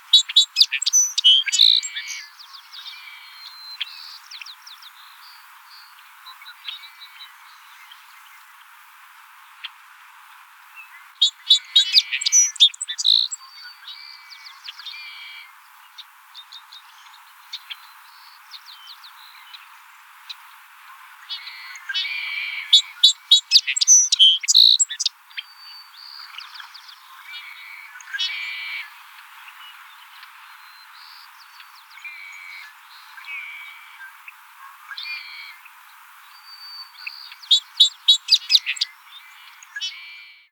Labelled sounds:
Song Sparrow (Melospiza melodia)
- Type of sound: song